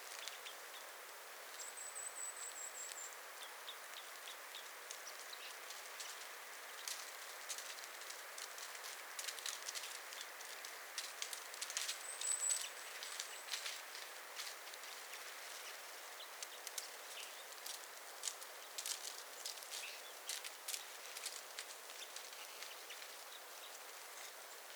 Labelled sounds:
Red Crossbill (Loxia curvirostra)